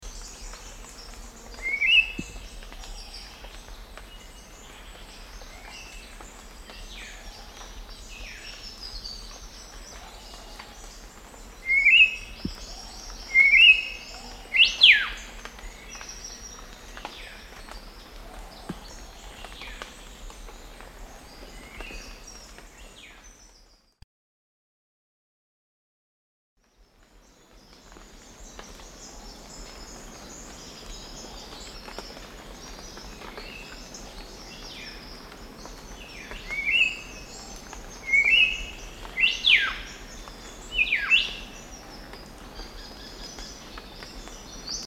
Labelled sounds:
Black-faced Monarch (Monarcha melanopsis)
- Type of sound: call
- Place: Border Ranges, Kyogle Council, New South Wales, Australia
- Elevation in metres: 900
- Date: 2019-01-13 08:00